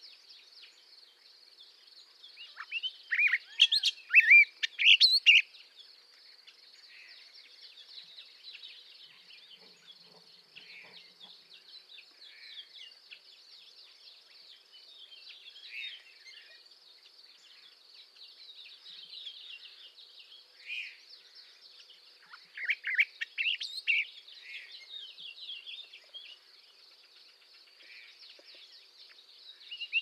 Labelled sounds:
Curve-billed Thrasher (Toxostoma curvirostre)
- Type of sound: song